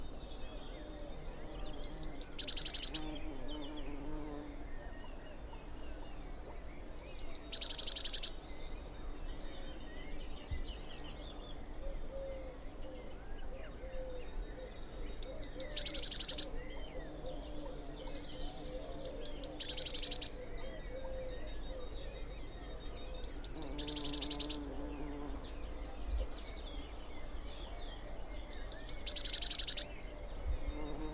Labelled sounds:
Eurasian Blue Tit (Cyanistes caeruleus)
- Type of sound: call
- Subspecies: obscurus
- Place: Lower Moors, St Mary's, Isles of Scilly, England, United Kingdom
- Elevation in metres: 2
- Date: 2013-04-19 18:57